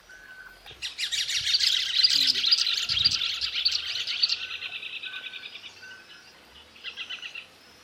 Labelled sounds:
Rusty-backed Spinetail (Cranioleuca vulpina)
- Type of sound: duet, song
- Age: adult
- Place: Sinop, Ponte do rio Teles Pires, Mato Grosso, Brazil
- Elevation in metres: 320
- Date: 2022-09-21 15:51
- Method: in the hand